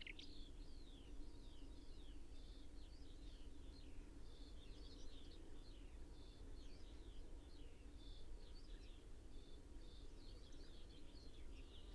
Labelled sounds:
Lesser Whitethroat (Curruca curruca)